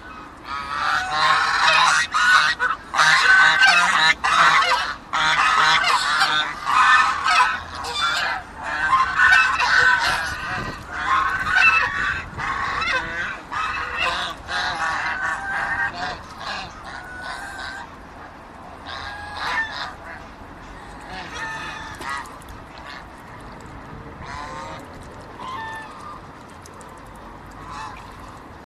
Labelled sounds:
Swan Goose (Anser cygnoides)
- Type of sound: call